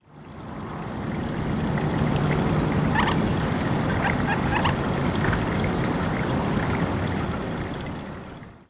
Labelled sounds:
Common Moorhen (Gallinula chloropus)
- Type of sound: flight call
- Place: Hägendorf, Olten, Solothurn, Switzerland
- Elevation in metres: 500
- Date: 2018-03-30 01:53
- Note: nocturnal flightcall? Quail?